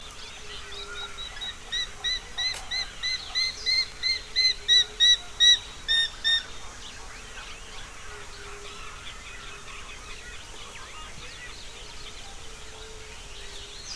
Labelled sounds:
Bat Falcon (Falco rufigularis)
- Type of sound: call
- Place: El Salto area, San Luis Potosí, Mexico
- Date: 2000-06-07 10:00
- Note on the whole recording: ID certainty 100%. (Archiv. tape 104 side B track 51 seq. B)